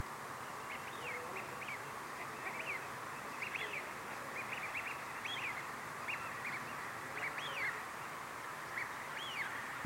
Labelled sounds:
Eurasian Wigeon (Mareca penelope)
- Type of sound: flight call
- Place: Maarn, Utrechtse Heuvelrug, Utrecht, Netherlands
- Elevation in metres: 10
- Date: 2017-12-22 21:00